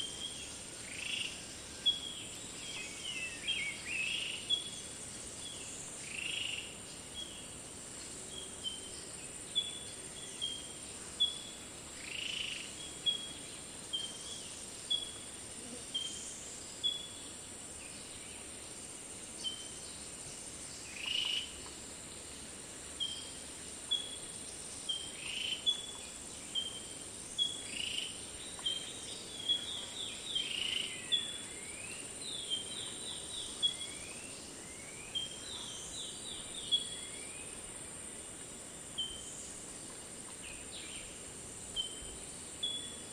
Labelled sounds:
Olive Sunbird (Cyanomitra olivacea)
- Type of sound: song